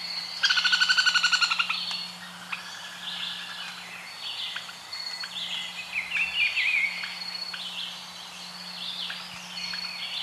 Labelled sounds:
Sepia-capped Flycatcher (Leptopogon amaurocephalus)